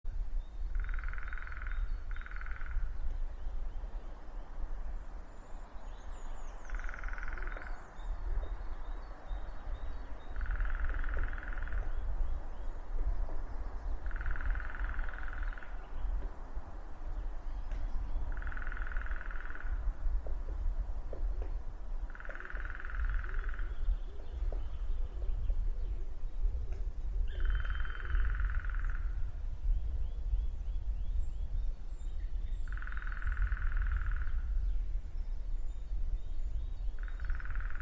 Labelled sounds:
Lesser Spotted Woodpecker (Dryobates minor)
- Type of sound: drumming
- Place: Velehrad, Uherské Hradiště District, Zlín Region, Czech Republic
- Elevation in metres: 320
- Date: 2022-03-24 06:00